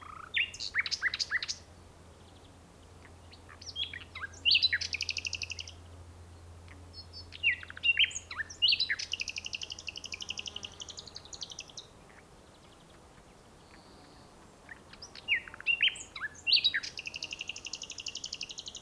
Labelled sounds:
Common Nightingale (Luscinia megarhynchos)
- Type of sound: song